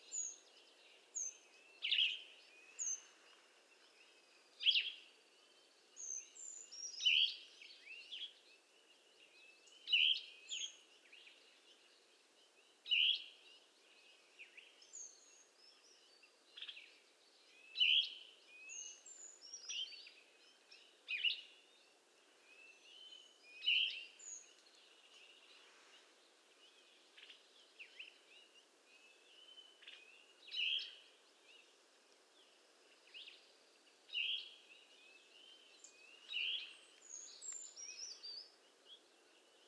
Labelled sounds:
Brown Creeper (Certhia americana)